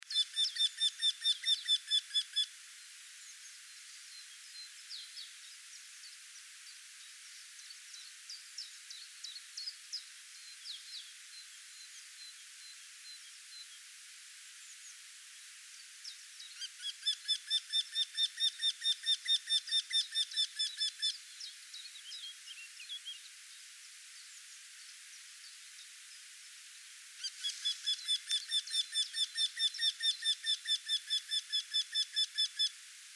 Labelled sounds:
Eurasian Wryneck (Jynx torquilla)
- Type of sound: song
- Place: Poznań, Poznań, wielkopolskie, Poland
- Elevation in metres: 80
- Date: 2020-04-18 08:00